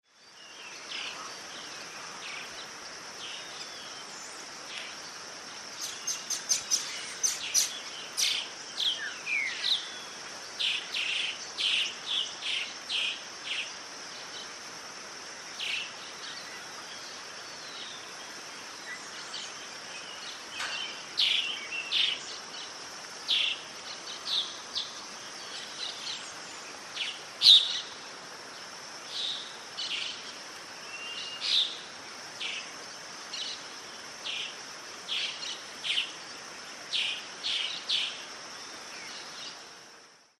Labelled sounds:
Grey-breasted Martin (Progne chalybea)
- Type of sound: call, song
- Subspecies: chalybea
- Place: Carretera Limón - La Victoria, Macará, Loja, Ecuador
- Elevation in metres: 950
- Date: 2011-11-19 11:00
- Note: The same bird group of record XC100097